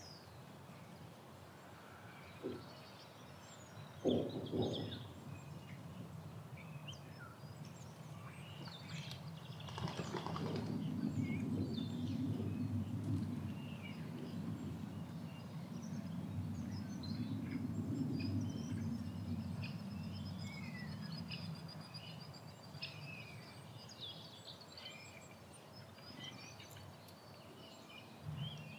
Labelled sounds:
Common Starling (Sturnus vulgaris)